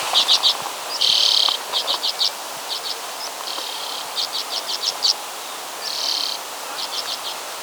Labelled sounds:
Common Redpoll (Acanthis flammea)
- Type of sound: call
- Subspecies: rostrata
- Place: Northeastern Region, Iceland
- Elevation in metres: 40
- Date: 2018-07-27 06:00